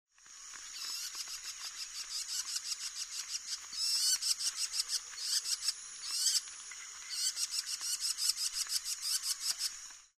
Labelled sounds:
Mackinnon's Shrike (Lanius mackinnoni)
- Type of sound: call
- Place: Buhoma, Bwindi Impenetrable Forest, Uganda
- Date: 2022-06-27 16:00
- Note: Begging call of a juvenile